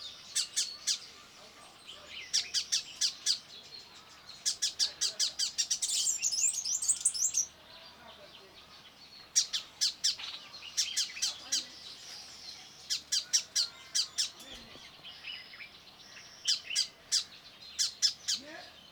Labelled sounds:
Beautiful Sunbird (Cinnyris pulchellus)
- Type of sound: song